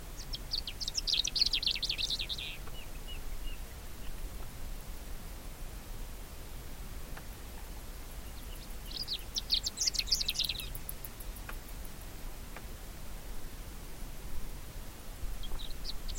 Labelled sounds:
Fawn-colored Lark (Calendulauda africanoides)
- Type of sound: song
- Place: Griekwastad, Bo-Karoo, Northern Cape, South Africa
- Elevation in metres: 1100
- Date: 2016-09-26 10:00